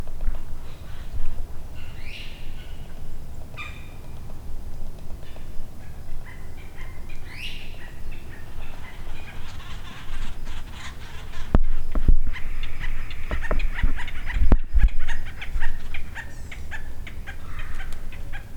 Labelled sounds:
Red-bellied Woodpecker (Melanerpes carolinus)
- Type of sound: call, drumming
- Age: adult
- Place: Audubon Corkscrew Swamp Sanctuary, Naples, Collier County, Florida, United States
- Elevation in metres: 10
- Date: 2021-12-28 09:00
- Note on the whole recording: Recorded from boardwalk in sanctuary. Several Red-bellied Woodpeckers were flying around, landing on trunks and branches of cypress trees, while calling loudly and drumming occasionally. More than one kind of call recorded (Wik-a and Bark). Drumming at 2:27 on recording. The birds were at least 20 feet up and occasionally more than 50 feet away from microphone